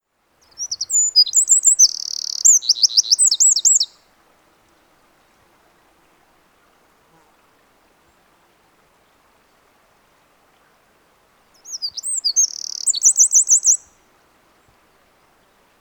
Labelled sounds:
Eurasian Wren (Troglodytes troglodytes)
- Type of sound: song
- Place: Sendero Schmid, Segovia, Castilla y León, Spain
- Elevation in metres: 1800
- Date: 2017-07-14 10:45
- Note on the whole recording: Answering to short playback of call